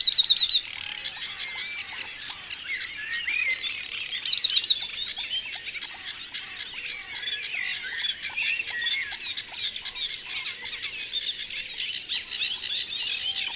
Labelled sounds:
Sedge Warbler (Acrocephalus schoenobaenus)